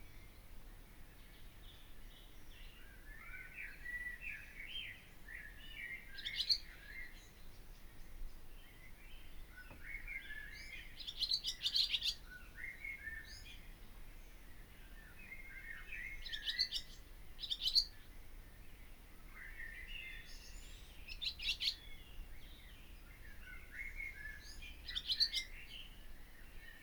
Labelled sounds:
Barn Swallow (Hirundo rustica)
- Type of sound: song